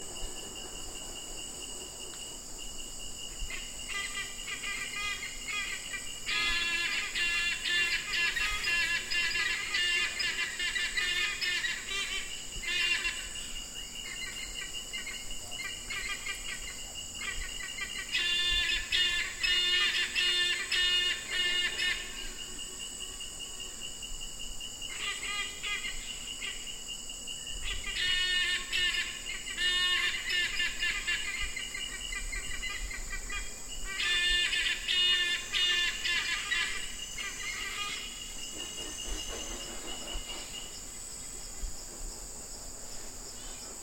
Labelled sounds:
Yellow-casqued Hornbill (Ceratogymna elata)
- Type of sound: call
- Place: Parc National de la Forêt de Taï, Ivory Coast
- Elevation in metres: 130
- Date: 2015-03-03 16:00
- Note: A flock mixing males and females